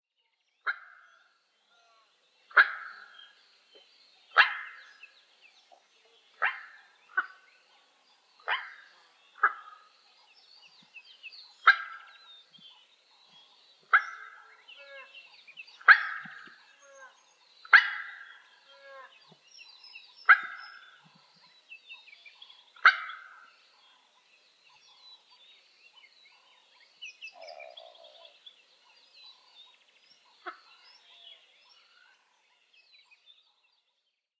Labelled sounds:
Black Sparrowhawk (Accipiter melanoleucus)
- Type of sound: call
- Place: JB Marks Local Municipality (near Buffelsvallei), Southern DC, North West, South Africa
- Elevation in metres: 1500
- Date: 2022-01-02 05:30